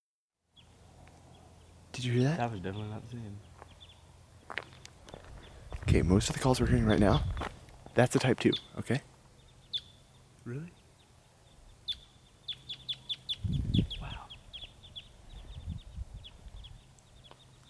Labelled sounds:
Red Crossbill (Loxia curvirostra)
- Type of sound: call
- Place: Scott State Park, United States
- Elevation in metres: 850
- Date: 2017-11-23 10:00